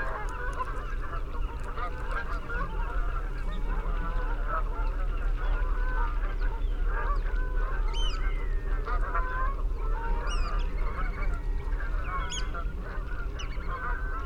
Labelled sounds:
Canada Goose (Branta canadensis)
- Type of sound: call